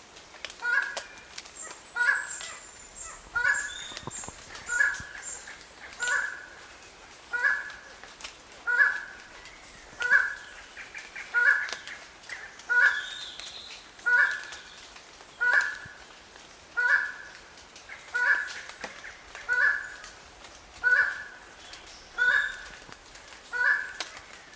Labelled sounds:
Highland Tinamou (Nothocercus bonapartei)
- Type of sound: song